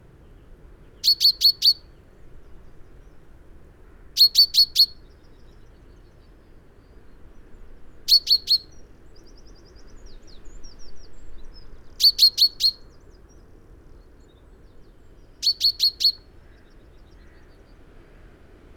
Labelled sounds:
Common Chaffinch (Fringilla coelebs)
- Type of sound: call
- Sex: male
- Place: Ryedale District (near Helperthorpe), North Yorkshire, England, United Kingdom
- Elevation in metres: 80
- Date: 2014-03-17 06:39
- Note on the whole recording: Chaffinch call ... not filtered ... parabolic ... windy